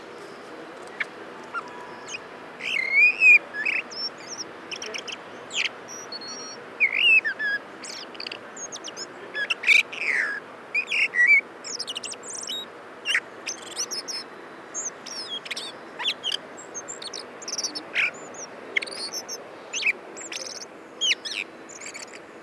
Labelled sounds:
Common Blackbird (Turdus merula)
- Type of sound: sub-song
- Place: Bruxelles, Bruxelles, Belgium
- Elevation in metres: 50
- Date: 2017-03-14 17:30
- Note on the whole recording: The bird is a second calendar year male that habitually conceals itself in a Box (Buxus sempervirens) bush and indulges in this sub-song. Despite a pre-placed microphone within a metre of the bird, various urban sounds can be heard in the background. This is an extract of a 25 minute recording